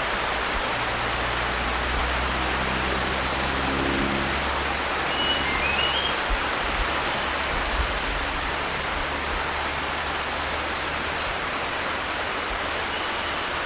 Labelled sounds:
Sulawesi Blue Flycatcher (Cyornis omissus)
- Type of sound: song